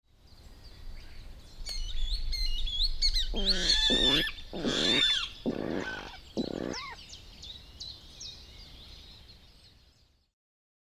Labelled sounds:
Water Rail (Rallus aquaticus)
- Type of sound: call
- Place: Gmina Iłowo-Osada (near Iłowo-Osada), działdowski, warmińsko-mazurskie, Poland
- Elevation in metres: 140
- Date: 2017-04-08 09:30